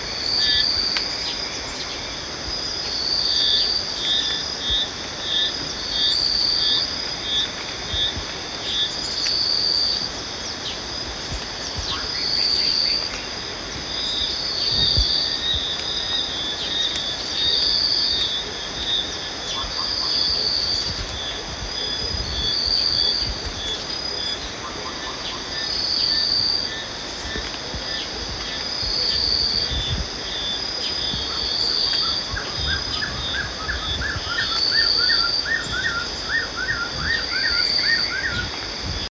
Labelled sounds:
Lyre-tailed Nightjar (Uropsalis lyra)
- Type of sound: song